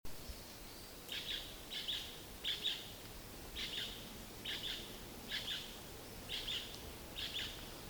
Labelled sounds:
Scaly-headed Parrot (Pionus maximiliani)
- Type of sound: song
- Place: Atibaia, SP, Brazil
- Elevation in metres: 800
- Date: 2013-08-12 09:30